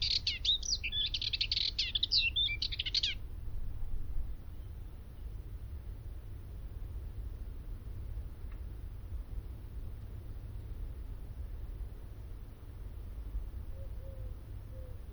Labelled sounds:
Sardinian Warbler (Curruca melanocephala)
- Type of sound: song